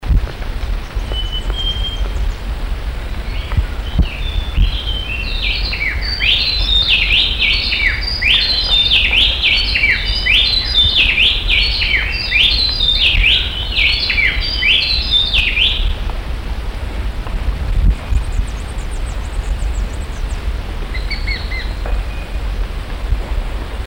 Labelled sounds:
White-tailed Starfrontlet (Coeligena phalerata)
- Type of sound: Song
- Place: San Lorenzo (La Antena), PNN Sierra Nevada de Santa Marta, Vereda San Lorenzo, Mpio San Lorenzo, Magdalena, Colombia
- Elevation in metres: 2600
- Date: 2000-11-02
- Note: Also Henicorhina leucophrys anachoreta